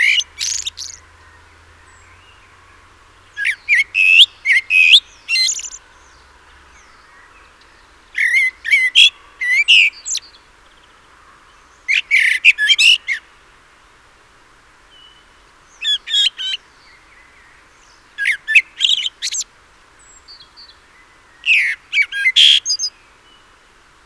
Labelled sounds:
Common Blackbird (Turdus merula)
- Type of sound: song